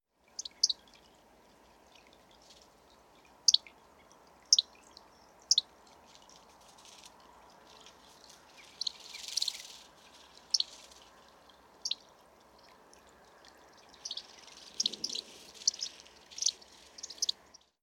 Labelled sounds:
Yellowhammer (Emberiza citrinella)
- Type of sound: call
- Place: Forslunda, Umeå Municipality, Västerbottens län, Sweden
- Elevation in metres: 20
- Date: 2020-10-20 11:00